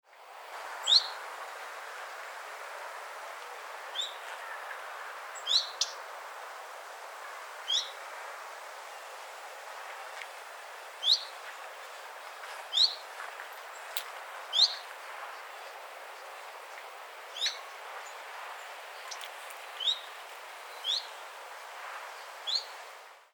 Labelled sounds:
Common Redstart (Phoenicurus phoenicurus)
- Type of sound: alarm call
- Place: Mława, mławski, mazowieckie, Poland
- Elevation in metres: 140
- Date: 2015-07-27 12:00